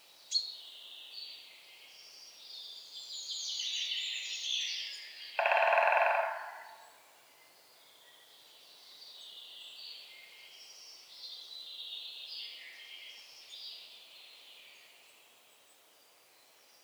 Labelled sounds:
Great Spotted Woodpecker (Dendrocopos major)
- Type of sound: drumming